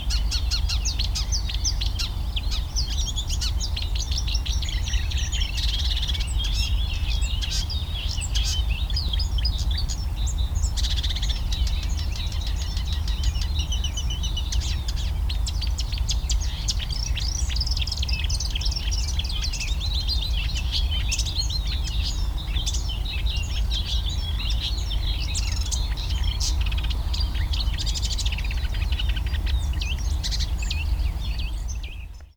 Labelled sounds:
Marsh Warbler (Acrocephalus palustris)
- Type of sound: song